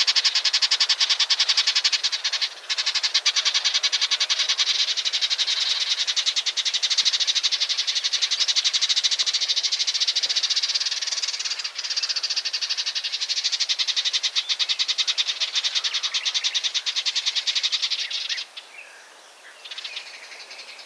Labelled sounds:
Melodious Warbler (Hippolais polyglotta)
- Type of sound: alarm call